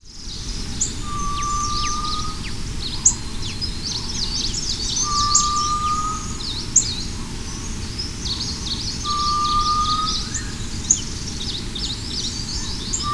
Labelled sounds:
Rufous-throated Partridge (Arborophila rufogularis)
- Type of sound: song
- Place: Ang Ka Summit Trail, Doi Inthanon National Park, Thailand
- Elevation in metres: 2600
- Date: 1991-03-20
- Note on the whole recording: Filtered out the annoying hum from the military station